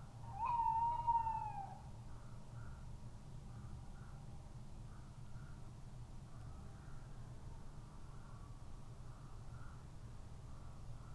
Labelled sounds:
Tawny Owl (Strix aluco)
- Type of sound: call